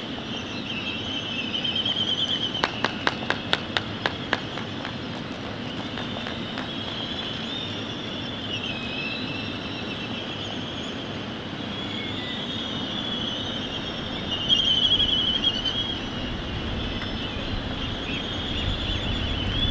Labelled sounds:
Laysan Albatross (Phoebastria immutabilis)